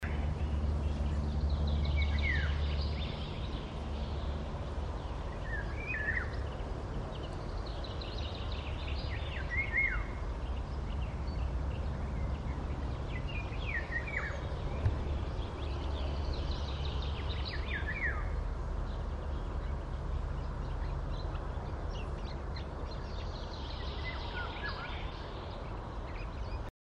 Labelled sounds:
Eurasian Golden Oriole (Oriolus oriolus)
- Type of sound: song
- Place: Enköping, Uppsala län, Sweden
- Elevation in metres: 10
- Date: 2015-06-05 13:35